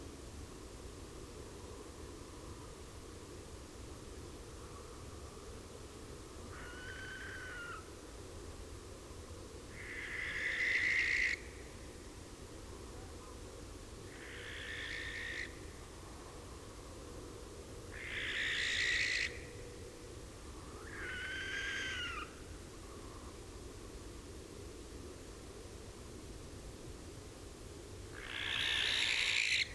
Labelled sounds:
Western Barn Owl (Tyto alba)
- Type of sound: flight call, song
- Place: Tjele, Viborg Municipality, Central Denmark Region, Denmark
- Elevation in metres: 10
- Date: 2022-07-03 00:30